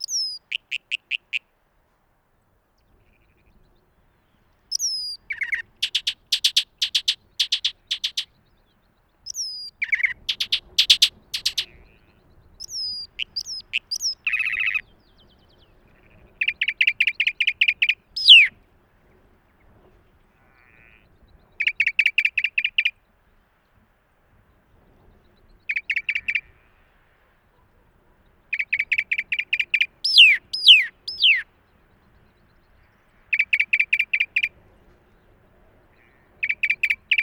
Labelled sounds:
Patagonian Mockingbird (Mimus patagonicus)
- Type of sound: song